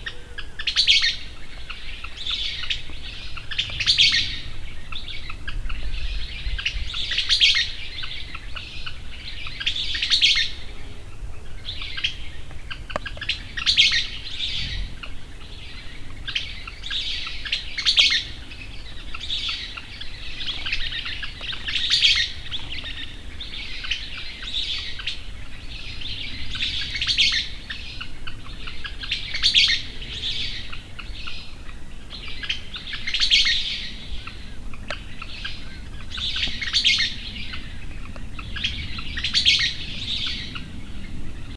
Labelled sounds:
Western Kingbird (Tyrannus verticalis)
- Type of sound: song